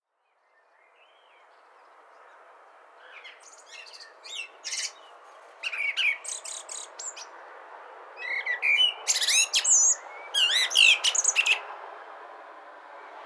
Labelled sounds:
Common Blackbird (Turdus merula)
- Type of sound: song
- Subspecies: merula
- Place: Hochdorf / Enz, Baden-Württemberg, Germany
- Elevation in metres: 360
- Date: 2022-03-20 18:55